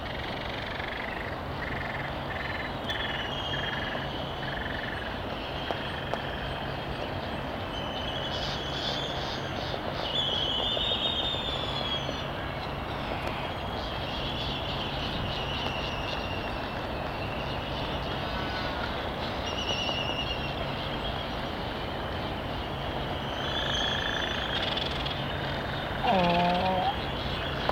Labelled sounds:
Laysan Albatross (Phoebastria immutabilis)